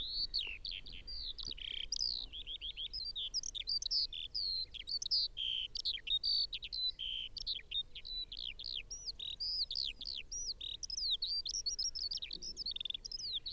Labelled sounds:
Eurasian Skylark (Alauda arvensis)
- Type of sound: song
- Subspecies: arvensis
- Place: Ryedale District (near West Lutton), North Yorkshire, England, United Kingdom
- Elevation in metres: 110
- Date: 2022-07-03 06:33